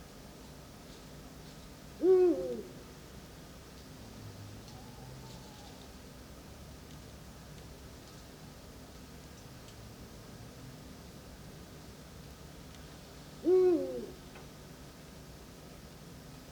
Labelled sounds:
Eurasian Eagle-Owl (Bubo bubo)
- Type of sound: song